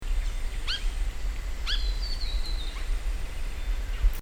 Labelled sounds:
Fuscous Honeyeater (Ptilotula fusca)
- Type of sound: call
- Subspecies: subgermana
- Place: Kaban, QLD, Australia
- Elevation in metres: 950
- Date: 2011-12-06 8:00
- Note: Taxonomic status of this subspecies a long-standing question